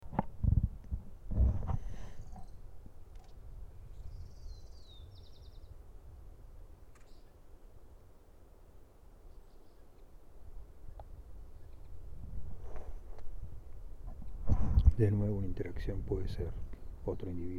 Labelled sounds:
Buff-winged Cinclodes (Cinclodes fuscus)
- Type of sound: call
- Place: Río Guanacos (Vega Pérez), P.N. Los Glaciares, Santa Cruz, Argentina
- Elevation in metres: 900
- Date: 2018-12-16 00:00
- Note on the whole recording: López-Lanús (2019) Lenga Cinclodes. BLL508/13 (TAD)